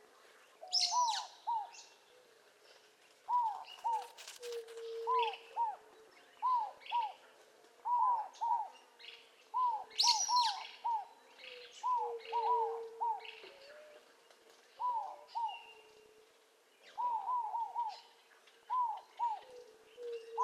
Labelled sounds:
Inca Dove (Columbina inca)